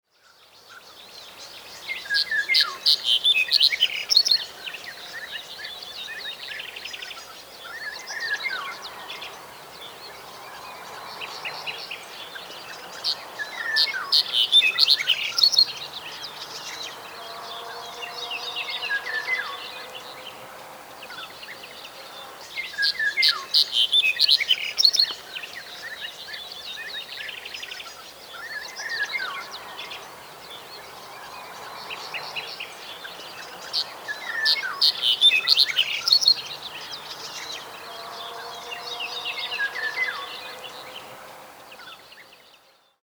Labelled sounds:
Black-headed Bunting (Emberiza melanocephala)
- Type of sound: song
- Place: Gradska opština Golubovci, Podgorica, Montenegro
- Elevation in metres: 10
- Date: 2016-05-27 06:00